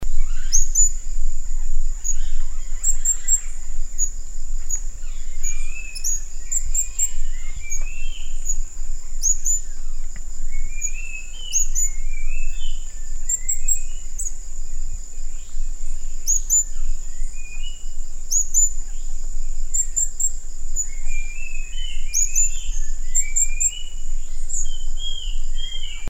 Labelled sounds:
Great Hanging Parrot (Loriculus stigmatus)
- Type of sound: song
- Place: Togian: hills near Wakai, Indonesia
- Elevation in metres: 80
- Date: 2011-06-21 06:40